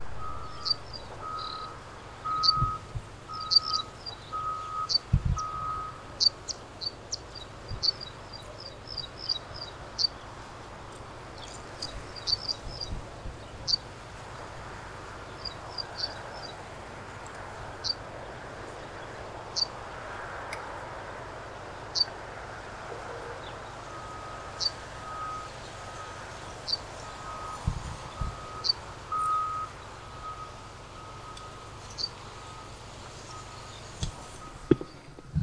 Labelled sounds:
Delicate Prinia (Prinia lepida)
- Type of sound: call, song
- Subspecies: lepida
- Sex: male
- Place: Safwa, Al-Qatif, Eastern Province, Saudi Arabia
- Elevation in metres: 10
- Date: 2022-04-07 08:00
- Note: Second of two singing males recorded at this site